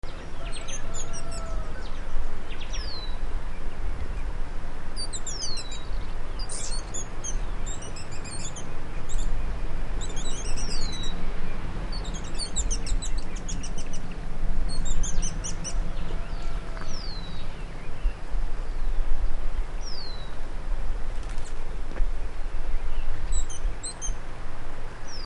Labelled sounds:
Amazilia Hummingbird (Amazilis amazilia)
- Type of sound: song
- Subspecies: alticola
- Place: 4km S Vilcabamba, Ecuador
- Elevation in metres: 1600
- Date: 2008-04-05 09:45